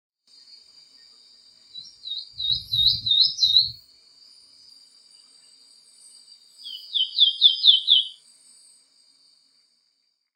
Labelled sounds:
Great Iora (Aegithina lafresnayei)
- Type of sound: song
- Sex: male
- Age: adult
- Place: Mersing (near Kahang), Johor, Malaysia
- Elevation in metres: 260
- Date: 2023-05-22 13:30